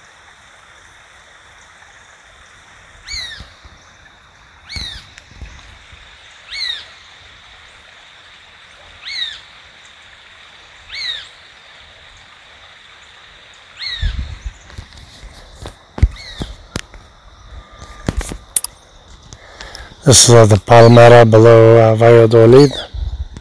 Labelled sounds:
Roadside Hawk (Rupornis magnirostris)
- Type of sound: call